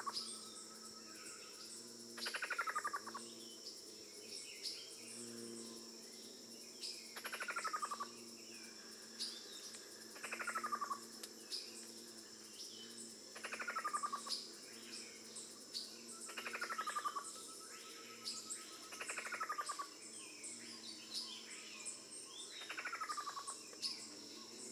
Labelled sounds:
Manu Antbird (Cercomacra manu)